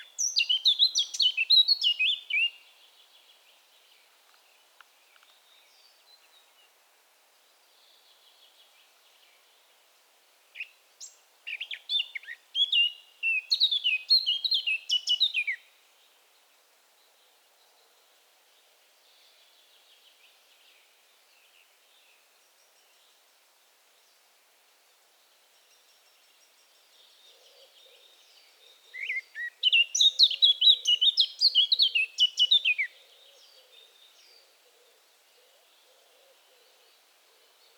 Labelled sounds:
Eurasian Blackcap (Sylvia atricapilla)
- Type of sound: song